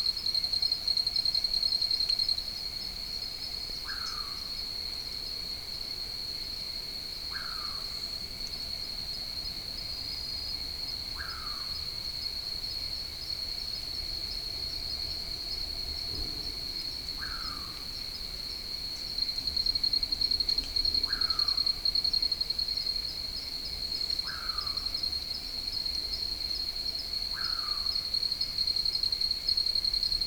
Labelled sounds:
Ocellated Poorwill (Nyctiphrynus ocellatus)
- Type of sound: song